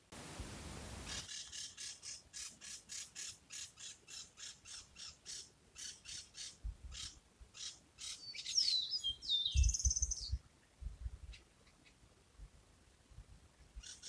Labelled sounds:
Eastern Meadowlark (Sturnella magna)
- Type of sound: song
- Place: Finca La Sonora-CANAPRO, Puerto Carreño, Vichada, Colombia
- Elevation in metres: 57
- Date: 2018-03-03 09:30